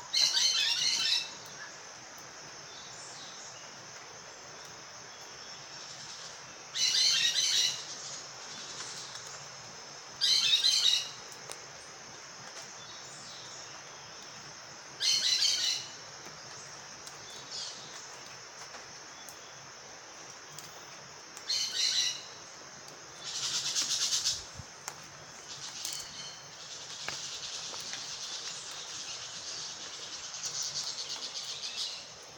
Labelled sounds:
Orange-chinned Parakeet (Brotogeris jugularis)
- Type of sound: song